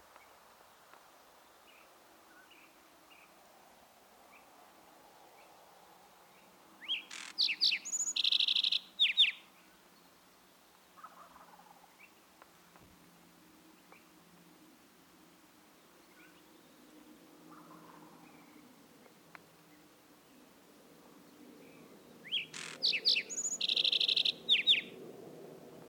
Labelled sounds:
Lark Sparrow (Chondestes grammacus)
- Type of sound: song